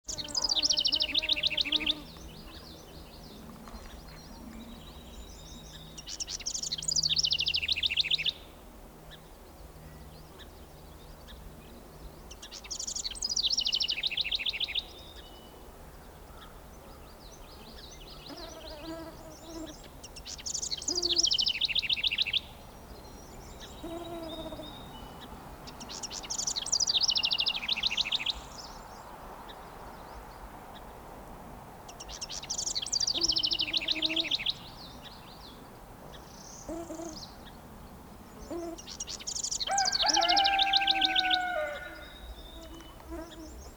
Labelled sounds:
House Wren (Troglodytes aedon)
- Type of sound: song
- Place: Taylor Village, Westmorland County, New Brunswick, Canada
- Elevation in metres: 30
- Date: 2017-05-22 11:30
- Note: No post production was applied to this recording. It was done with a shotgun microphone and an Iphone APP. The bird had been singing here for 3 days. It was at about 60 feet up on top of a White Spruce. I am not familiar with the song of this sp since they are not really nesting in New Brunswick